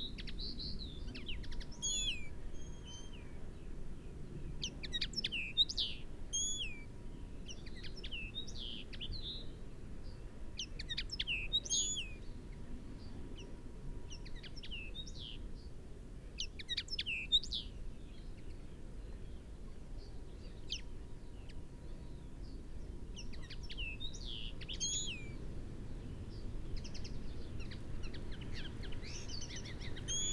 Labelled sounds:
Common Linnet (Linaria cannabina)